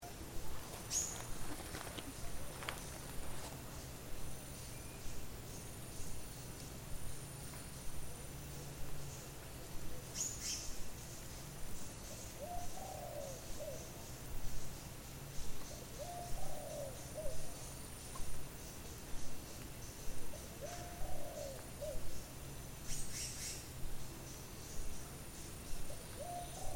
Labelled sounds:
Black-naped Monarch (Hypothymis azurea)
- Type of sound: call
- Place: Protection forest, eight point count on forest interior, Laos university demostration forest, Vientiane Prefecture, Laos
- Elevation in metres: 240
- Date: 2018-11-09 16:30
- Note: Male heard on forest interior, in a understory dominated by bamboo. Recording distance was maybe 10 meters